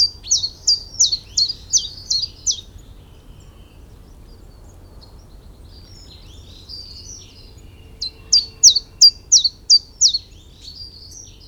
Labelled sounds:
Common Chiffchaff (Phylloscopus collybita)
- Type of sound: song
- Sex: male
- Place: Ryedale District (near West Heslerton), North Yorkshire, England, United Kingdom
- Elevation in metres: 160
- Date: 2012-04-09 07:55
- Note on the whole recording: Common chiffchaff calling ... parabolic reflector ... not filtered ... and a bit overmodulated at first